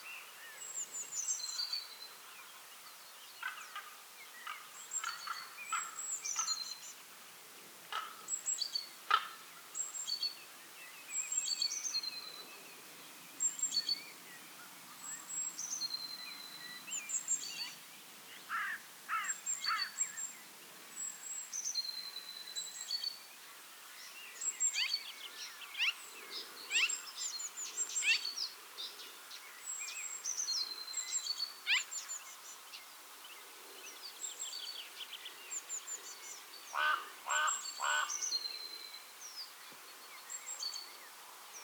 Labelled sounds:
Northern Raven (Corvus corax)
- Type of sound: call, flight call
- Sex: female, male
- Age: adult
- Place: Zellsee, Paterzell, Weilheim-Schongau (near Wessobrunn), Oberbayern, Bayern, Germany
- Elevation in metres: 600
- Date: 2021-04-25 06:52
- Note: a pair (same as in XC644125) with two other different kinds of calls, at the beginning and at the end of the recording. Intervals not shorted. Cut of a longtime recording